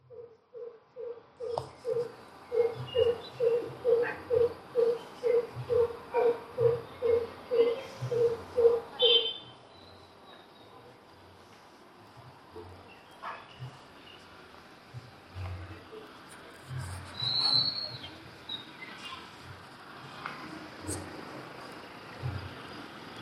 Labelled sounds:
Greater Coucal (Centropus sinensis)
- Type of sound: call
- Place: Pimprisekam, Jalgaon, Maharashtra, India
- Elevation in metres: 190
- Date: 2017-03-04